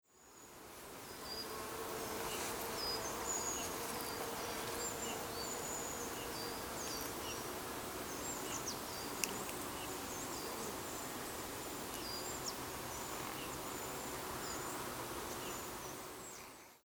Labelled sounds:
Eurasian Bullfinch (Pyrrhula pyrrhula)
- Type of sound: call
- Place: Naturpark Stromberg-Heuchelberg, Baden-Württemberg, Germany
- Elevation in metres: 380
- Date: 2015-10-24